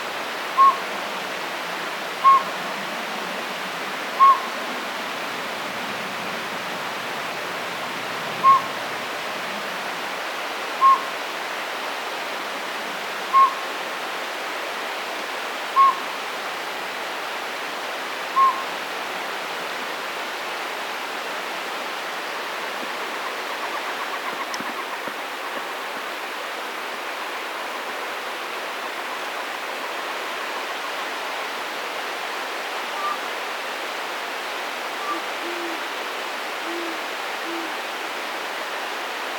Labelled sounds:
Northern Pygmy Owl (Glaucidium californicum)